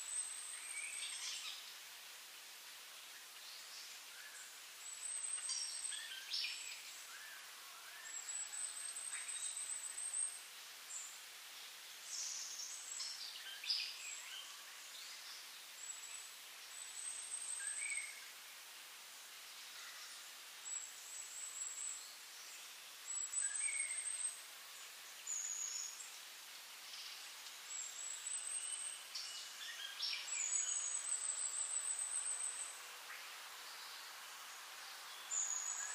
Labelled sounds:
Common Firecrest (Regulus ignicapilla)